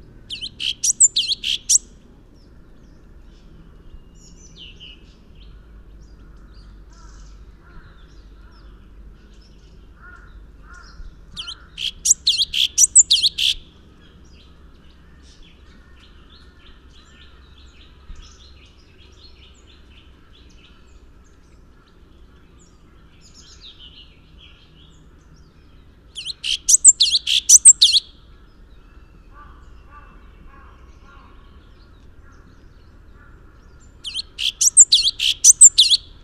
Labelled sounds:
Orange-bellied Leafbird (Chloropsis hardwickii)
- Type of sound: song